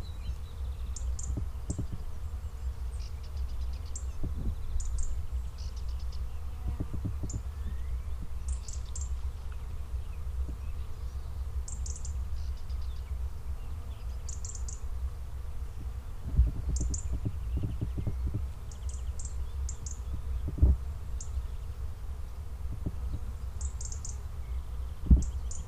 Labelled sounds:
European Robin (Erithacus rubecula)
- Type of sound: call